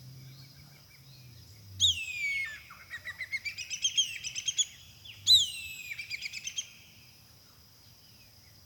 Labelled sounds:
Whistling Kite (Haliastur sphenurus)
- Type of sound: call
- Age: adult
- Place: Fogg Dam, Litchfield Municipality, Northern Territory, Australia
- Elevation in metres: 10
- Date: 2023-11-18 06:56